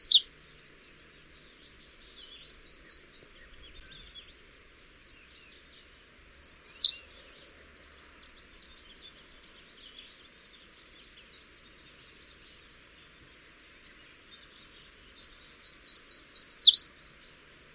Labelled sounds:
Slaty-blue Flycatcher (Ficedula tricolor)
- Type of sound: song